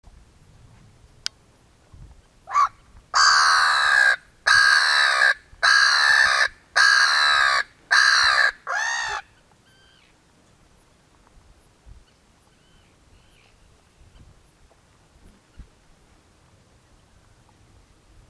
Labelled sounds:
Black-headed Gull (Chroicocephalus ridibundus)
- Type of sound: call
- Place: Vorotynsky District, Nizhny Novgorod Oblast, Russian Federation
- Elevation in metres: 60
- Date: 2020-08-03 07:30